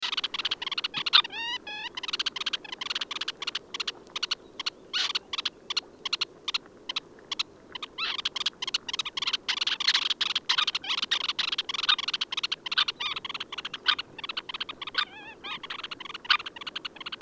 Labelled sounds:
Red-necked Phalarope (Phalaropus lobatus)
- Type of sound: song
- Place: Tavvavuoma, Lappland, Sweden
- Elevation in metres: 547
- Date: 2010-06-22 02:50
- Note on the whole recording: Song on water